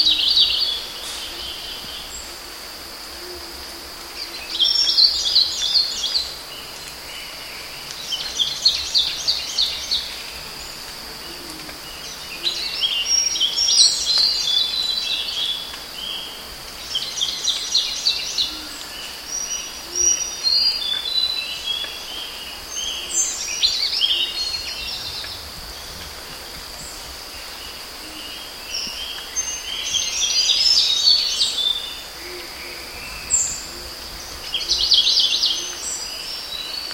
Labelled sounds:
Lompobattang Leaf Warbler (Phylloscopus sarasinorum)
- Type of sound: song